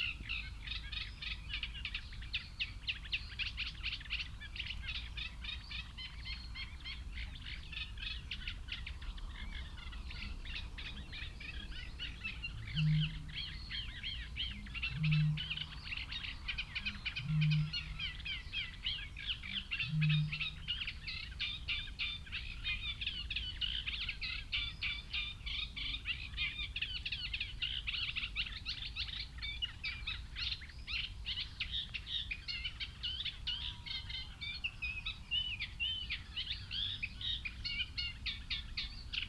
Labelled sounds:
Eurasian Bittern (Botaurus stellaris)
- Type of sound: song